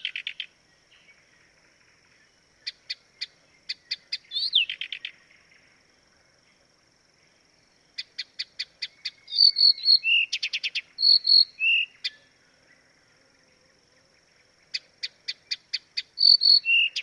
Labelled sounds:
Blyth's Reed Warbler (Acrocephalus dumetorum)
- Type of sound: song